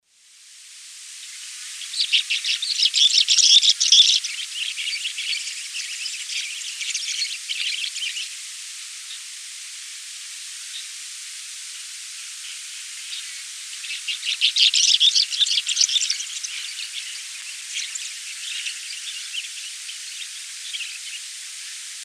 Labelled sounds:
Greater Yellow Finch (Sicalis auriventris)
- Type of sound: song
- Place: Farallones, Region Metropolitana, Chile
- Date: 1999-11-19